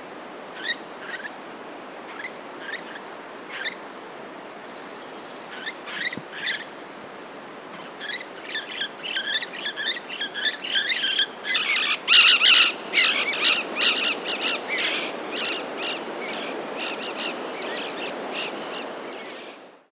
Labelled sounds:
White-breasted Parakeet (Pyrrhura albipectus)